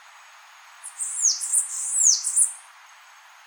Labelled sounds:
Bananaquit (Coereba flaveola)
- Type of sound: song
- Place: Bahía Drake, Puntarenas, Costa Rica
- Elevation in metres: 40
- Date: 2020-01-19 07:00